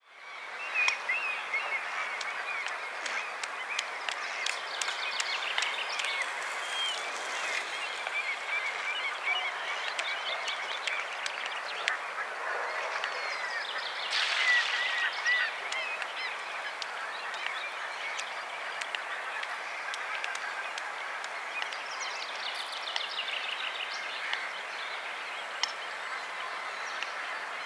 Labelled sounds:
Eurasian Coot (Fulica atra)
- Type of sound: call
- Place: Strömsinlahti, Helsinki, Uusimaa, Finland
- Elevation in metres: 0
- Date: 2022-04-21 10:30
- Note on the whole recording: Clicking, honking and fistling sounds